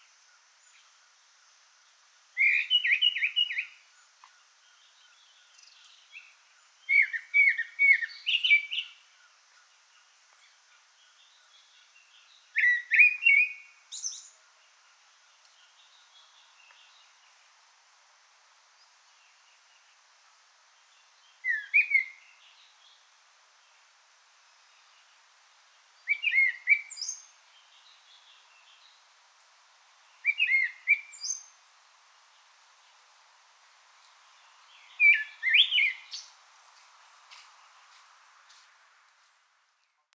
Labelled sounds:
Black-breasted Thrush (Turdus dissimilis)
- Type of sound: song